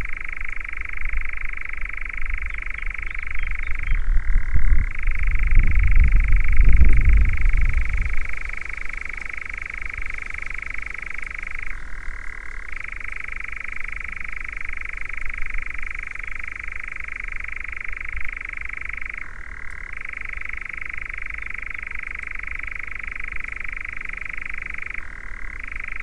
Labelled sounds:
European Nightjar (Caprimulgus europaeus)
- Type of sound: song